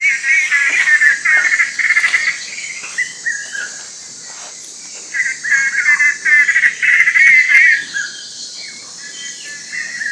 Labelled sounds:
Lowland Tiny Greenbul (Phyllastrephus debilis)
- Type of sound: call
- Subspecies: debilis
- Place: Cheringoma, Sofala, Mozambique
- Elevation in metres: 300
- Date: 2014-12-12 06:45